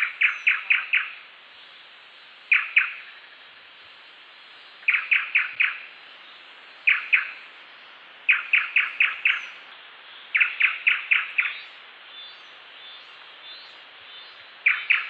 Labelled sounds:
Blue-backed Manakin (Chiroxiphia pareola)
- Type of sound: call